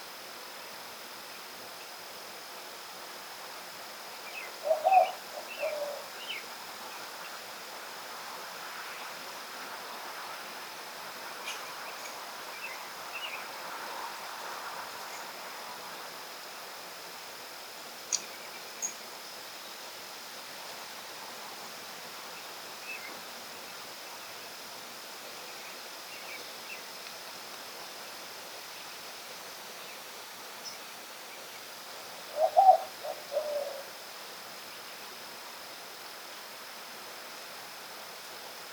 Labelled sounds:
White-winged Dove (Zenaida asiatica)
- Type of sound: song